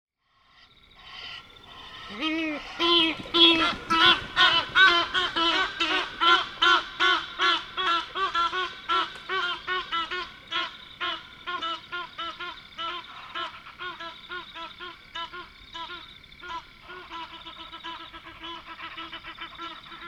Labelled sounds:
Egyptian Goose (Alopochen aegyptiaca)
- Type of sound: call
- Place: Manyeleti Game Reserve, South Africa
- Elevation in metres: 360
- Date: 2023-09-01 04:30